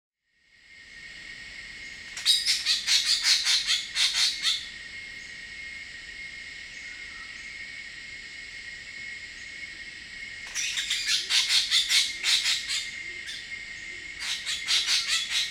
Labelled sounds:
Tooth-billed Bowerbird (Scenopoeetes dentirostris)
- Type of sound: imitation, song
- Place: Tully Falls National Park, Queensland, Australia
- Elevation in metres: 900
- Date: 2020-01-19 09:00
- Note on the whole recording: Mimicry of Spangled Drongo (Dicrurus bracteatus)